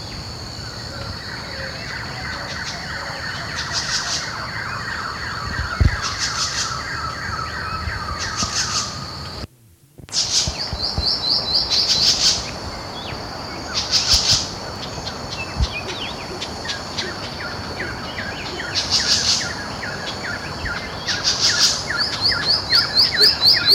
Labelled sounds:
Slaty Monarch (Mayrornis lessoni)
- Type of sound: call